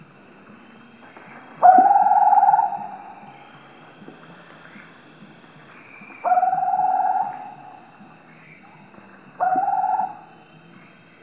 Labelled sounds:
Large Frogmouth (Batrachostomus auritus)
- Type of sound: song
- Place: Way Kambas NP, Lampung, Sumatra, Indonesia
- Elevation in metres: 30
- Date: 2017-08-27 19:00